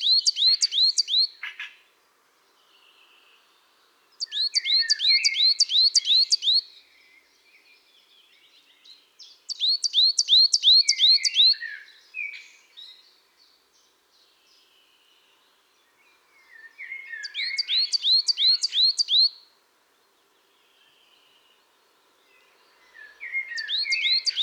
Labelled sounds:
Coal Tit (Periparus ater)
- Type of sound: song